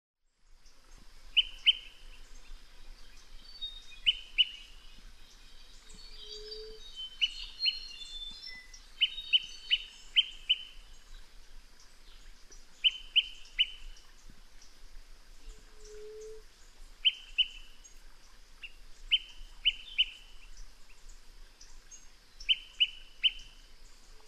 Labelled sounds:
Greater Pewee (Contopus pertinax)
- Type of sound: call
- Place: Rey Tepepul, Sololá, Guatemala
- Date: 2024-02-12 16:00